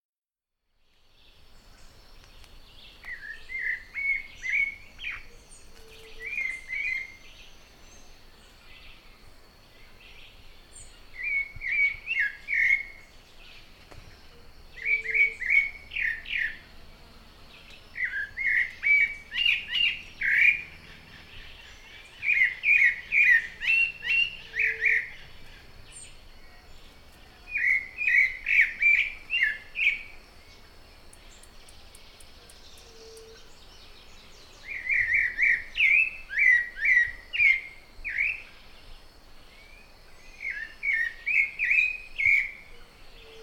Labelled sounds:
Pale-breasted Thrush (Turdus leucomelas)
- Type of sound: song
- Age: adult
- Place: Parque Natural Augusto Rushi, São José dos Campos, SP, Brazil
- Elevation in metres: 750
- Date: 2011-12-11 07:00
- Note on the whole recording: Gravado em um fragmento de floresta atlântica com uma área total de 650 hec